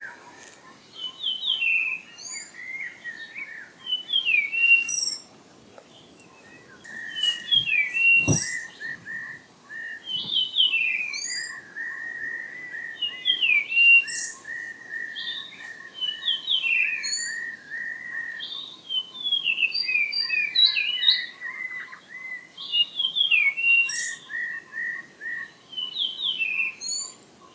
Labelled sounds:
Brown Scrub Robin (Cercotrichas signata)
- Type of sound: song
- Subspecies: tongensis
- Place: Matutuíne District, Maputo, Mozambique
- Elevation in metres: 30
- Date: 2014-11-01 16:30